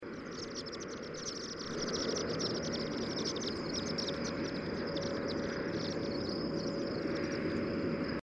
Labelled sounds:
African Silverbill (Euodice cantans)
- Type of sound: call
- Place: Jazan - Route 55 Pivot Fields, Saudi Arabia
- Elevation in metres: 30
- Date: 2022-08-20 06:30